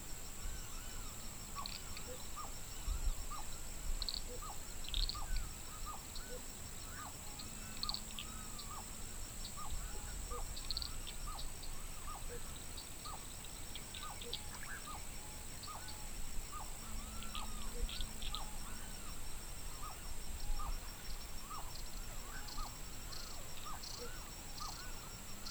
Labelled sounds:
Stripe-backed Bittern (Ixobrychus involucris)
- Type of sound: song